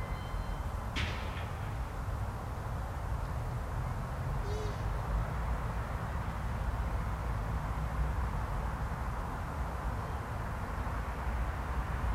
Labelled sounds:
Long-eared Owl (Asio otus)
- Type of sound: song